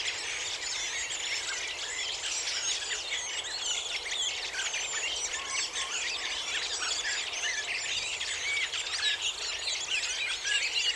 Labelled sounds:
Redwing (Turdus iliacus)
- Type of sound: song